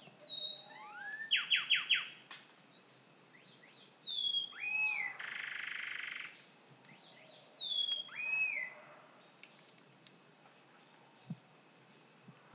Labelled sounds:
Coraya Wren (Pheugopedius coraya)
- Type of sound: song